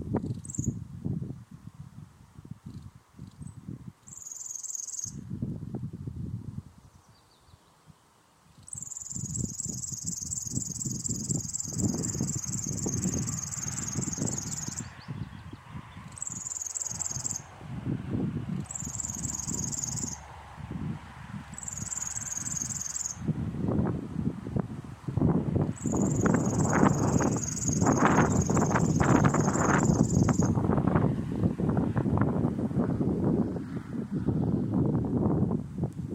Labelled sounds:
River Warbler (Locustella fluviatilis)
- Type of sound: song